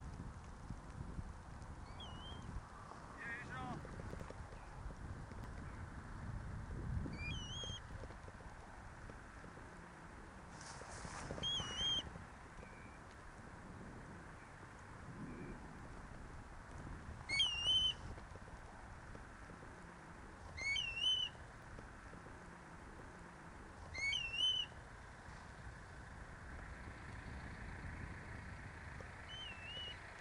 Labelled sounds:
Grey Plover (Pluvialis squatarola)
- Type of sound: flight call
- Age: juvenile
- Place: Hochfläche östlich Hochdorf an der Enz bei Ludwigsburg, Baden-Württemberg, Germany
- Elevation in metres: 340
- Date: 2019-09-27 11:40
- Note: Rastender Vogel fliegt von Ackerfläche auf und zieht nach Südwesten ab